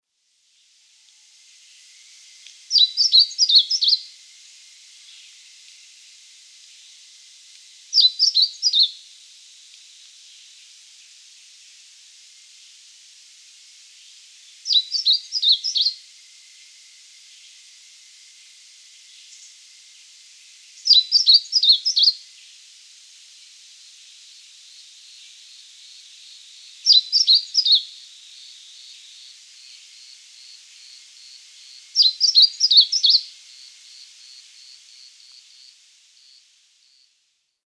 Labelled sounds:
Blackish-blue Seedeater (Amaurospiza moesta)
- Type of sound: song
- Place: PP Cruce Caballero, Misiones, Argentina
- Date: 1989-12-14